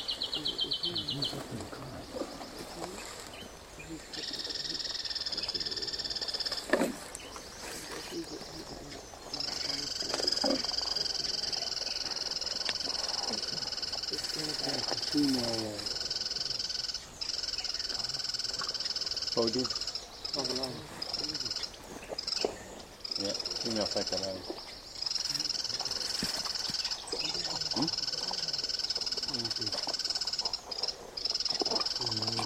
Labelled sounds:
Thamnornis (Thamnornis chloropetoides)
- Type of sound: call